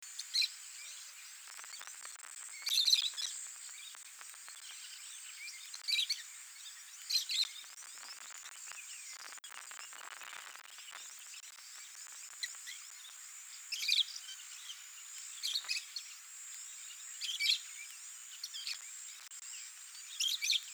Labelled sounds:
Rosy-faced Lovebird (Agapornis roseicollis)
- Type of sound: call
- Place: Otjozondjupa Region, Namibia
- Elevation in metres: 1200
- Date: 2016-09-12 14:00
- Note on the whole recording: There were 3 lovebirds very distant (30 or more meters) in a single tree. I amplified the recording